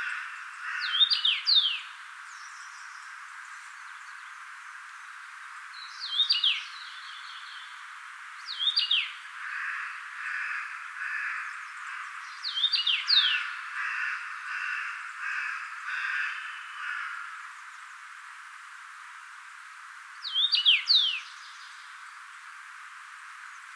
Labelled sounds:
Common Rosefinch (Carpodacus erythrinus)
- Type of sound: song